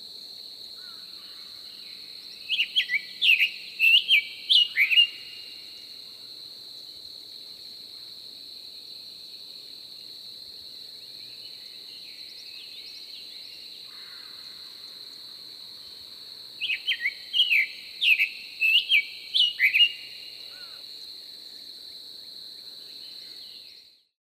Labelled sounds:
Summer Tanager (Piranga rubra)
- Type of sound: song